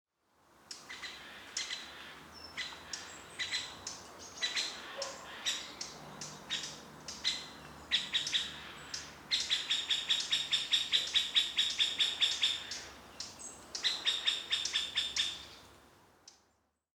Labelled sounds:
Middle Spotted Woodpecker (Dendrocoptes medius)
- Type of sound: call, flight call
- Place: L'âne qui vole (near Cordes-sur-Ciel), Tarn, Occitanie, France
- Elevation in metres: 180
- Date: 2023-09-24 07:50